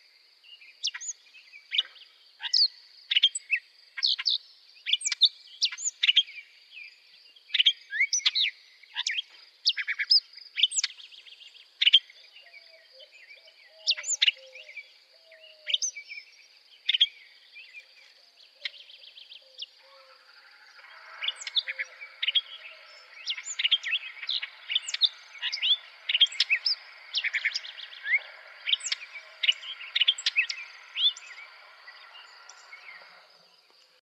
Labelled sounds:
Hooded Oriole (Icterus cucullatus)
- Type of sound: dawn song